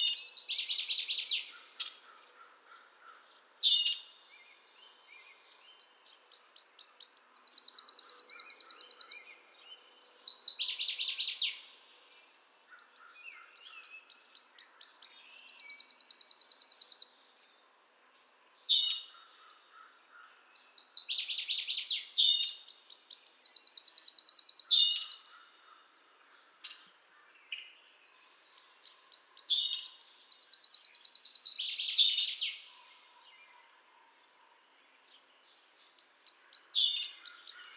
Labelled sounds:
Tennessee Warbler (Leiothlypis peregrina)
- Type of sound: song